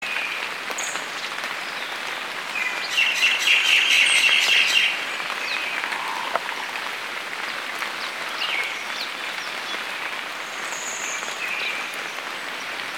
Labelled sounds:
Common Myna (Acridotheres tristis)
- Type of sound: call, song
- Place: Curepipe, Plaines Wilhems, Mauritius
- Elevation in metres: 600
- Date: 2014-11-18 08:30